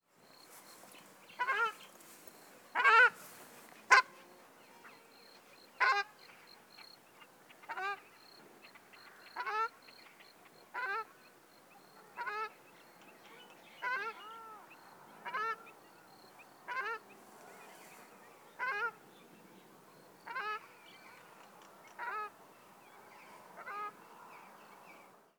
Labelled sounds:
Ruddy Shelduck (Tadorna ferruginea)
- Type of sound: call
- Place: Lake Sorbulak (south), Kazakhstan
- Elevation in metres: 620
- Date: 2022-06-13 09:33
- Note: The third (shortest) call was given in surprise when the bird spotted me